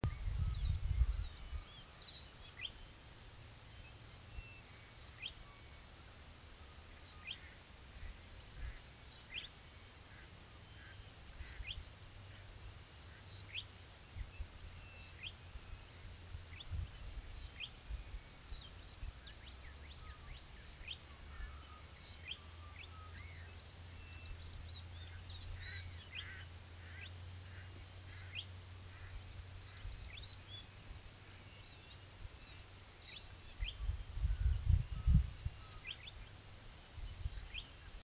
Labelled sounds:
Golden-headed Cisticola (Cisticola exilis)
- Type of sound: song
- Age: adult
- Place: Corop, Campaspe Shire, Victoria, Australia
- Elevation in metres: 110
- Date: 2020-12-02 06:20